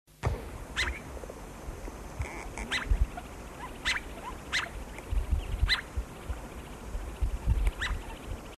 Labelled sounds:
Orange-cheeked Honeyeater (Oreornis chrysogenys)
- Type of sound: song?
- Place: Lake Habbema trek, Snow Mountains, Papua, Indonesia